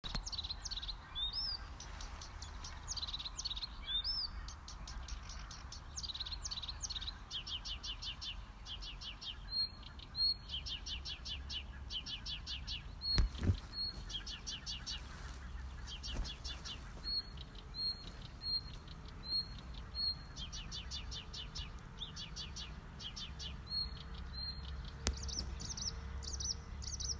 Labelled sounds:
Blyth's Reed Warbler (Acrocephalus dumetorum)
- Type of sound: song
- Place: Östersund, Östersund Municipality, Jämtlands län, Sweden
- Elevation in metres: 300
- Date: 2020-06-05 05:10